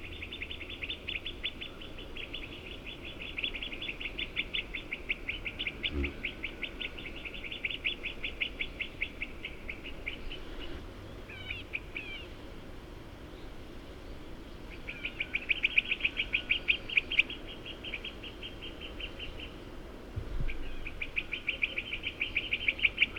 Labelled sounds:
Eastern Rock Nuthatch (Sitta tephronota)
- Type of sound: song